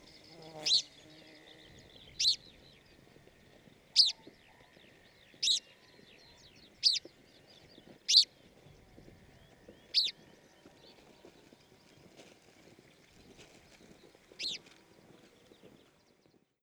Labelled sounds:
Richard's Pipit (Anthus richardi)
- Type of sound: alarm call